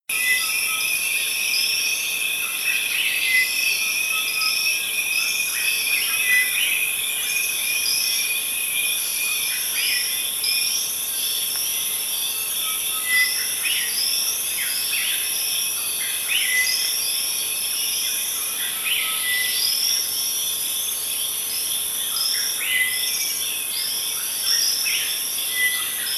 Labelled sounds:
Dark Batis (Batis crypta)
- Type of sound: call
- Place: Kisinga Rugaro Forest Reserve (aka - Kisinga Lugano), Tanzania
- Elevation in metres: 2160
- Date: 1992-02-08 06:18
- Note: Listen for soft calls around a frequency of ca. 2K